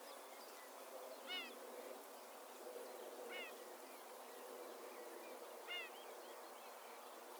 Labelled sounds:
Black-winged Stilt (Himantopus himantopus)
- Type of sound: call
- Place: Etang du Curnic, Guissény, France
- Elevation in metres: 0
- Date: 2023-04-30 16:00